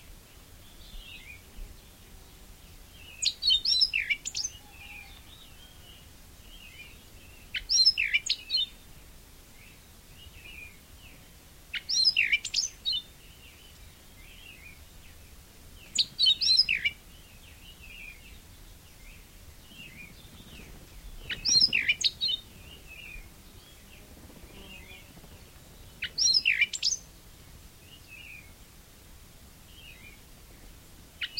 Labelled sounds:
Orange-billed Nightingale-Thrush (Catharus aurantiirostris)
- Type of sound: dawnsong